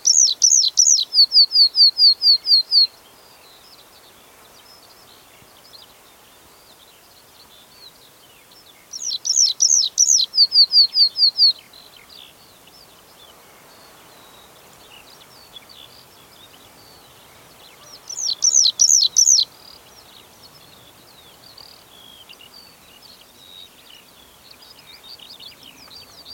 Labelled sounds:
Tree Pipit (Anthus trivialis)
- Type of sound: song